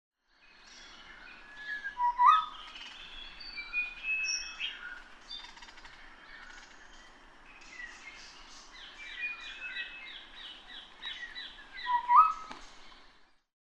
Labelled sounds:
Mountain Oriole (Oriolus percivali)
- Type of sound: song
- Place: The Neck, Bwindi NP, Kinkiizi, Kanungu, Western Region, Uganda
- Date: 2022-06-28 09:00